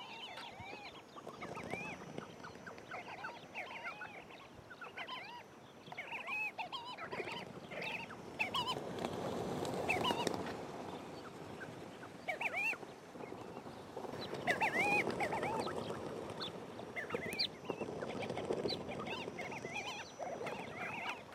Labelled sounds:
Namaqua Sandgrouse (Pterocles namaqua)
- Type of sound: flight call